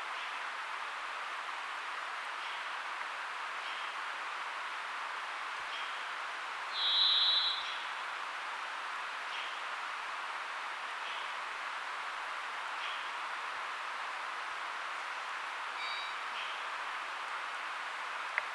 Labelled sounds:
Varied Thrush (Ixoreus naevius)
- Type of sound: song